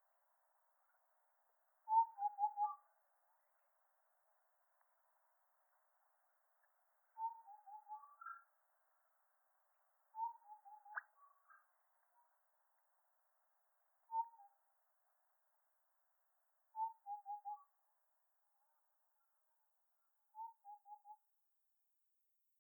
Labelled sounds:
Indian Scimitar Babbler (Pomatorhinus horsfieldii)